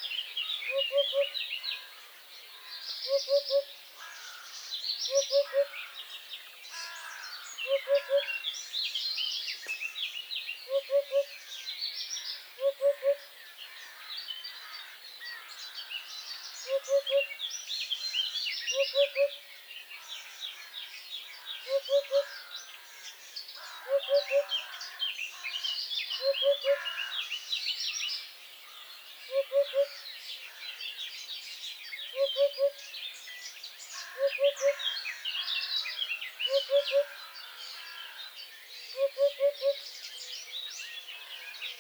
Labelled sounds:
Eurasian Hoopoe (Upupa epops)